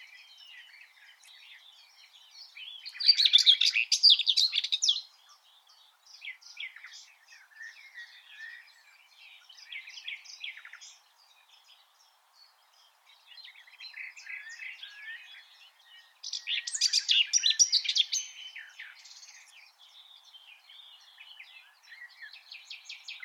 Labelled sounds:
Common Whitethroat (Curruca communis)
- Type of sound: song